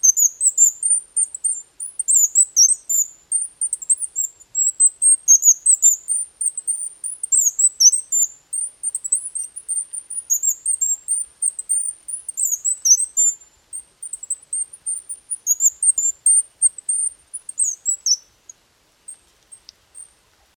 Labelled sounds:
Olive Finch (Arremon castaneiceps)
- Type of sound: song